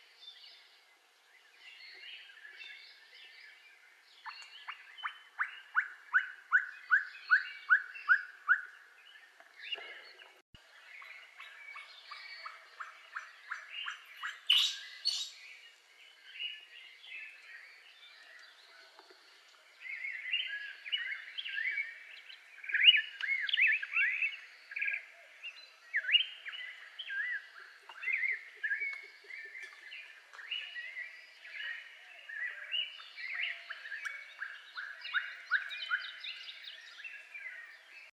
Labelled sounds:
Ferruginous Pygmy Owl (Glaucidium brasilianum)
- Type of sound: song